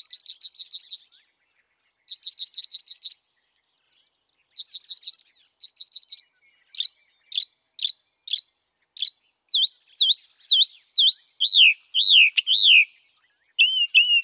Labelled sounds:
Northern Mockingbird (Mimus polyglottos)